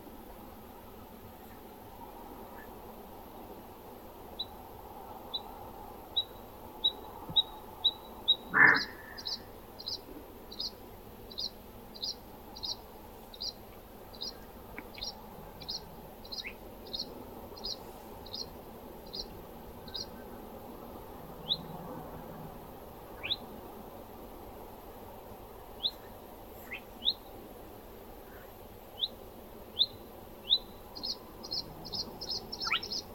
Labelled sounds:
Bluethroat (Luscinia svecica)
- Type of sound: song